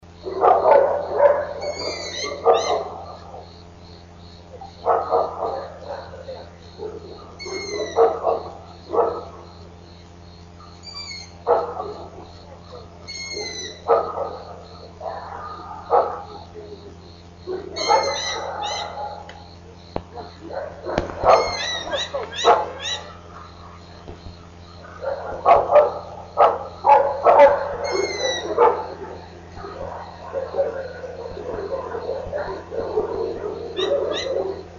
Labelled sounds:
Long-eared Owl (Asio otus)
- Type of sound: begging call
- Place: Cassano allo Ionio, Province of Cosenza, Calabria, Italy
- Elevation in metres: 650
- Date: 2006-05-19 00:45